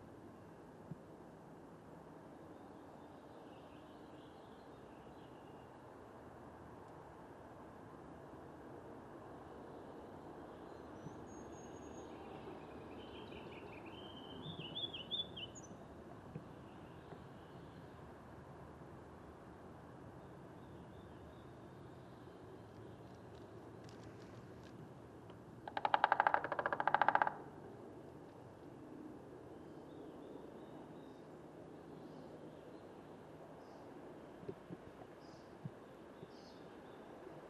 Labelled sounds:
American Three-toed Woodpecker (Picoides dorsalis)